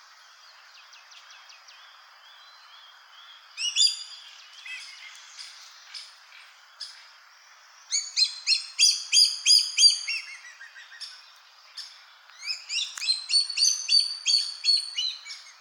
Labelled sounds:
Common Black Hawk (Buteogallus anthracinus)
- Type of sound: song